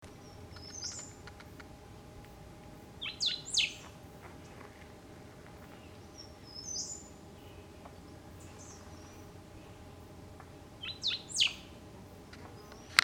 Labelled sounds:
Rusty Sparrow (Aimophila rufescens)
- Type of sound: song
- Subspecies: pyrgitoides
- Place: Zona norte de Represa Concepción, Departamento de Francisco Morazán, Honduras
- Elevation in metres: 1200
- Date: 2017-07-30 11:00